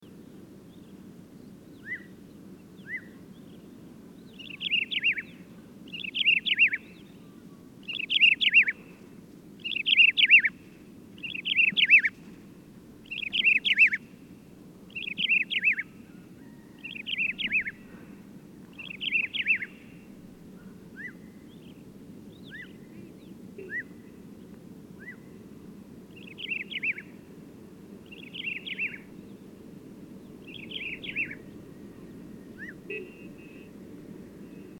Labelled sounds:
Desert Lark (Ammomanes deserti)
- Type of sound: song
- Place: Ras al Jinz, Oman
- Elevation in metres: 2500
- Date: 2010-02-10 08:00